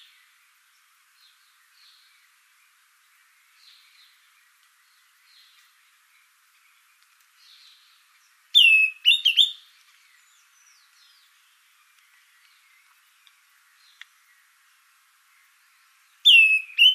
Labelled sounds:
Greenish Schiffornis (Schiffornis virescens)
- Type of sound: song